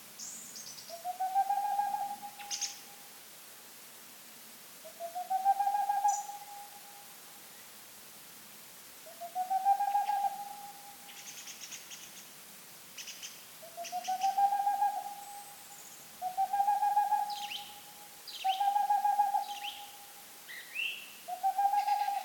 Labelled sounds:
Boreal Owl (Aegolius funereus)
- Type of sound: song